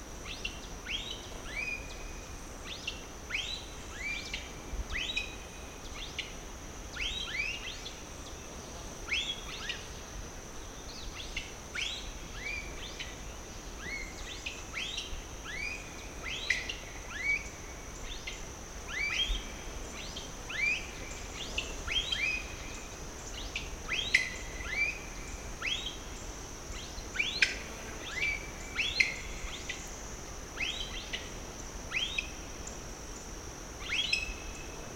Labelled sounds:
Rufous-bellied Chachalaca (Ortalis wagleri)
- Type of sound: call